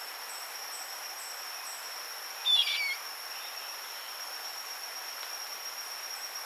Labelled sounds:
Ochre-breasted Antpitta (Grallaricula flavirostris)
- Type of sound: call
- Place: WildSumaco Lodge, Hatun Sumaku, Cantón Archidona, Provincia de Napo, Ecuador
- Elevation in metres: 1700
- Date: 2019-11-06 00:00